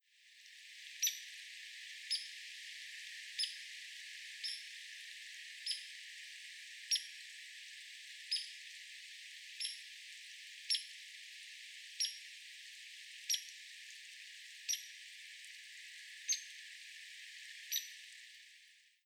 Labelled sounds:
Hairy Woodpecker (Leuconotopicus villosus)
- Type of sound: call
- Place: Burgoyne Rd, Saratoga Co., NY, United States
- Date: 2011-08-02 10:00
- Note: Water noise in background